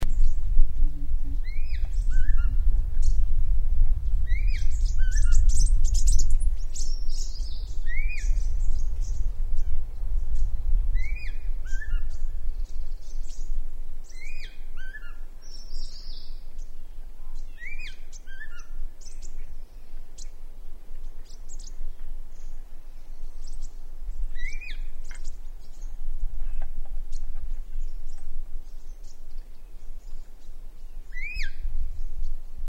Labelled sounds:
Spotted Laughingthrush (Ianthocincla ocellata)
- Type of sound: song
- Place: Mandala Pass, Arunachal Pradesh, India
- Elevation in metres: 2500
- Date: 2011-04-15 10:30